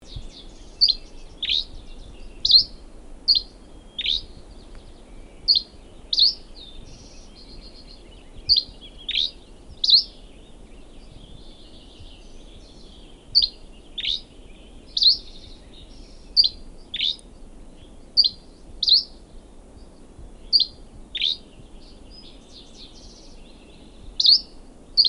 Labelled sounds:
American Dusky Flycatcher (Empidonax oberholseri)
- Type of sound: song
- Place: Eldorado National Forest (near South Lake Tahoe), Alpine, California, United States
- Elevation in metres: 2600
- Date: 2013-06-22 05:00